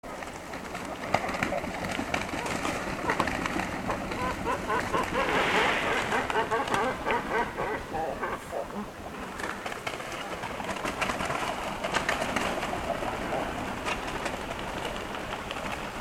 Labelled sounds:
Great Cormorant (Phalacrocorax carbo)
- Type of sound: call, wing noise in flight
- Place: Damchik, Kamyzyaksky District, Astrakhan Oblast, Russian Federation
- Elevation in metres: -20
- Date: 2021-09-28 23:00